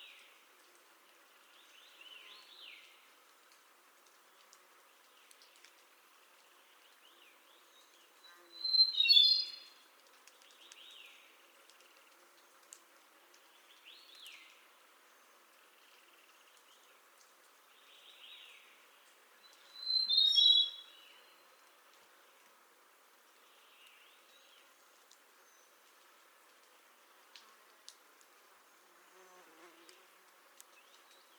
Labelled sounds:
White-tailed Robin (Myiomela leucura)
- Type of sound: song